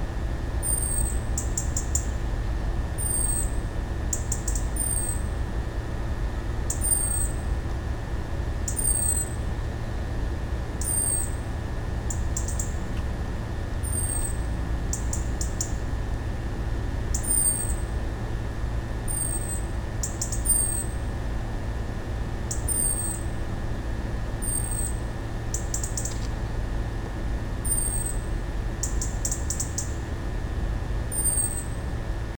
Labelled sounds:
European Robin (Erithacus rubecula)